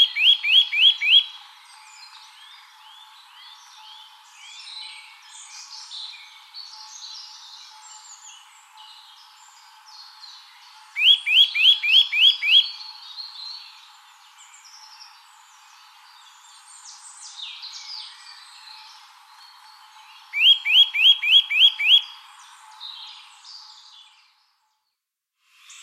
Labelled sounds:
Eurasian Nuthatch (Sitta europaea)